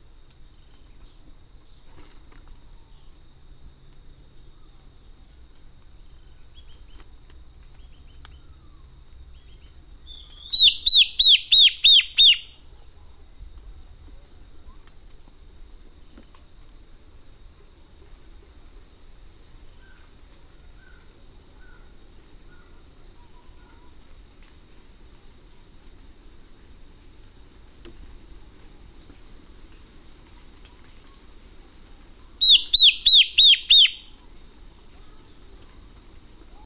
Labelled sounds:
Slender Antbird (Rhopornis ardesiacus)
- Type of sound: song